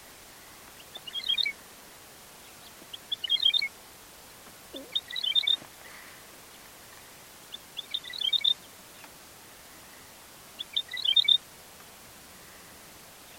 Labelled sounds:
Large-billed Lark (Galerida magnirostris)
- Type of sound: call
- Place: Cradock (near Mount Zebra National Park), Stormberg District, Eastern Cape, South Africa
- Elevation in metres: 1400
- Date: 2017-09-10 16:00